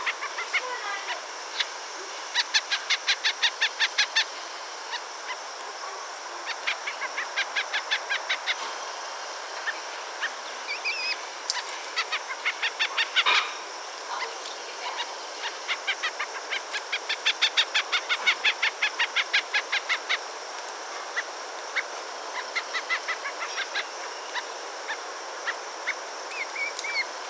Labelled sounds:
Canada Jay (Perisoreus canadensis)
- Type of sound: song